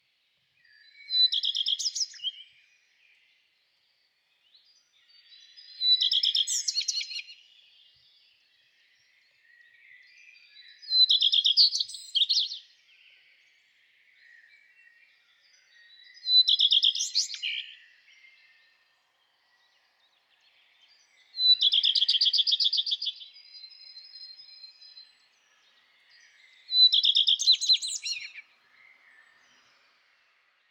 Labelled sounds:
Common Redstart (Phoenicurus phoenicurus)
- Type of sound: song
- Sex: male
- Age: adult
- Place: Chassey, Côte-d'Or, Bourgogne-Franche-Comté, France
- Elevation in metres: 320
- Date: 2023-04-19 06:30
- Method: in the hand